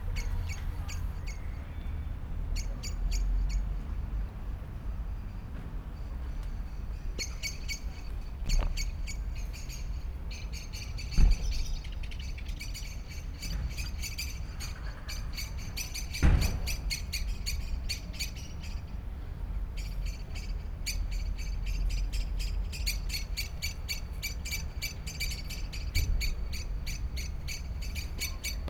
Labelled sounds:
Common Blackbird (Turdus merula)
- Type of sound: alarm call
- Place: Bratislava, Bratislava IV, Bratislavský kraj, Slovakia
- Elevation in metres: 160
- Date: 2023-02-15 17:30
- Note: two or three birds were calling before sleeping, overcast, +1 degree Celsius, no wind, high-passed